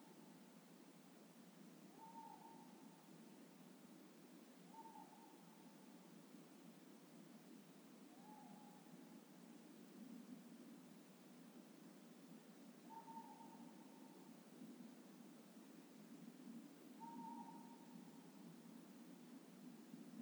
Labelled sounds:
Tawny Owl (Strix aluco)
- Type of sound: song